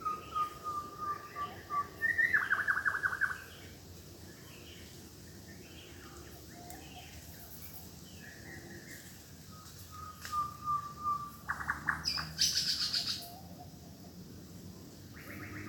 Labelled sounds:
Arafura Shrikethrush (Colluricincla megarhyncha)
- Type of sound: song